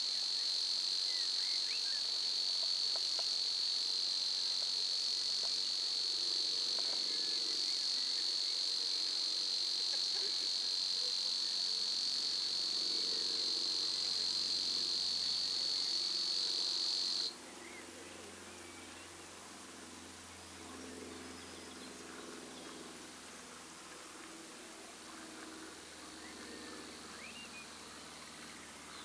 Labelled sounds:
Savi's Warbler (Locustella luscinioides)